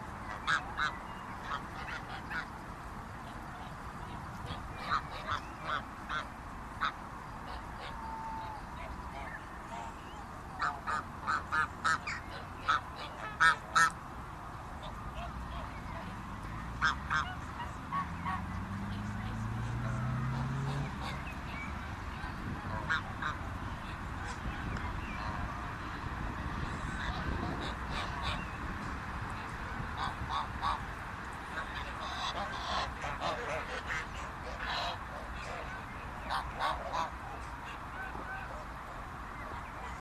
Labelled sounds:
Greylag Goose (Anser anser)
- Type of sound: call